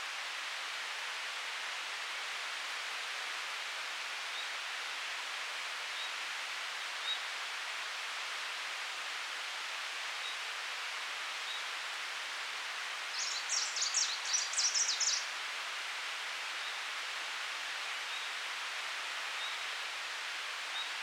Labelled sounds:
Red-breasted Flycatcher (Ficedula parva)
- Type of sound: song